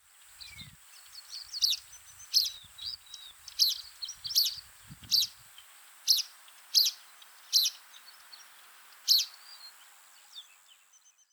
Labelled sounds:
Richard's Pipit (Anthus richardi)
- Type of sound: call
- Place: Donkoi, Vientiane Prefecture, Laos
- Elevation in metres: 160
- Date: 2024-01-19 08:00
- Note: Calling in flight